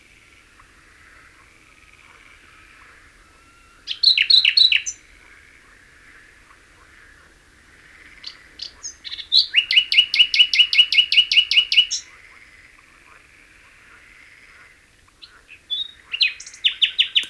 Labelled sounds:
Common Nightingale (Luscinia megarhynchos)
- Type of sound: song
- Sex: male
- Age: adult
- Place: Klise Nor, Bagenkop, Langeland Municipality, Region of Southern Denmark, Denmark
- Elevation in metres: 0
- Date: 2003-05-31 00:30